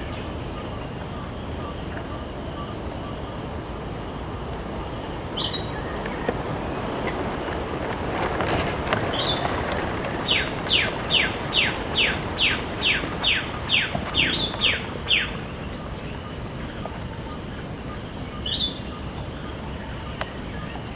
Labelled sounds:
Sombre Greenbul (Andropadus importunus)
- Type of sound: call